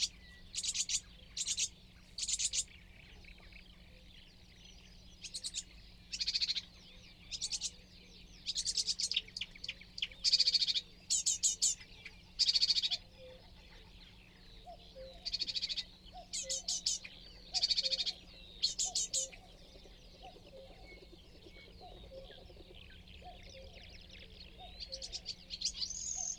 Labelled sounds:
Marsh Warbler (Acrocephalus palustris)
- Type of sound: song